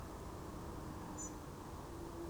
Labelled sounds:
Spotted Flycatcher (Muscicapa striata)
- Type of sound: nocturnal flight call
- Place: Bondues, Nord, Hauts-de-France, France
- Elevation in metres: 20
- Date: 2020-05-07 01:30